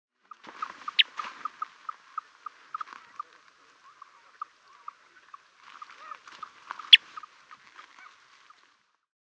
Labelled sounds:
Puna Plover (Charadrius alticola)
- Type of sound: call
- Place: Laguna Pozuelos, Jujuy, Argentina
- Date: 2013-10-18 13:00